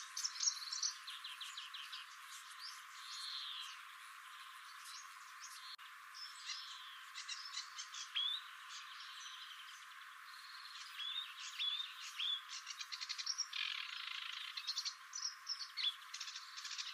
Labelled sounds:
Sedge Warbler (Acrocephalus schoenobaenus)
- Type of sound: song